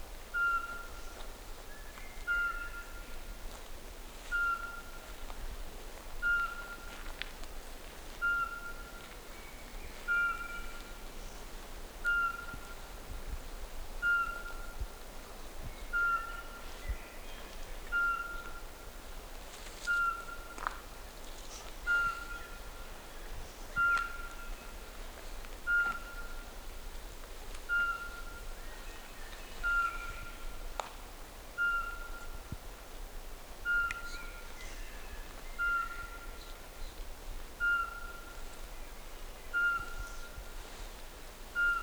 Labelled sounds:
Eurasian Pygmy Owl (Glaucidium passerinum)
- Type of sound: song